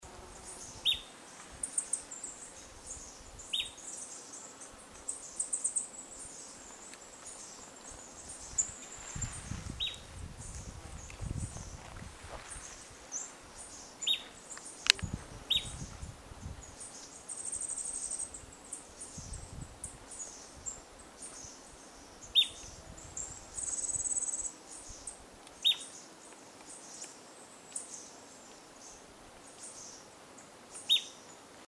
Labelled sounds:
Pale-edged Flycatcher (Myiarchus cephalotes)
- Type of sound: call
- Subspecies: cephalotes
- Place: Planada de las Diglossas, Colombia
- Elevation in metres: 2000
- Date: 2021-01-17 11:00